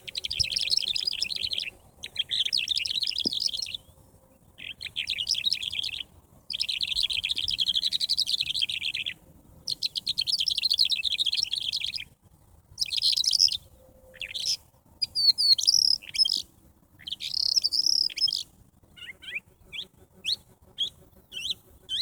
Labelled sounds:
Mediterranean Short-toed Lark (Alaudala rufescens)
- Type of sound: song